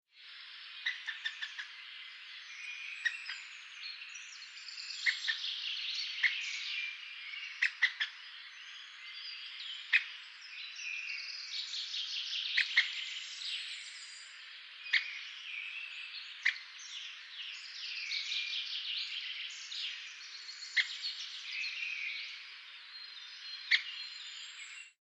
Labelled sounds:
Middle Spotted Woodpecker (Dendrocoptes medius)
- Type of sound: call
- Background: Vink)
- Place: Waharday, Luxembourg, Belgium
- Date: 2007-03-16 09:20
- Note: Interaction of two birds